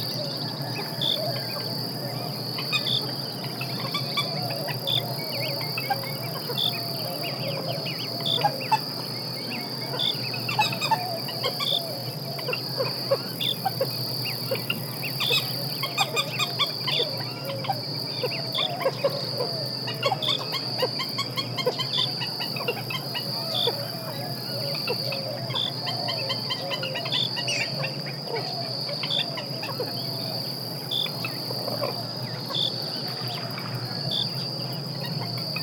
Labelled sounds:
Common Gallinule (Gallinula galeata)
- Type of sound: call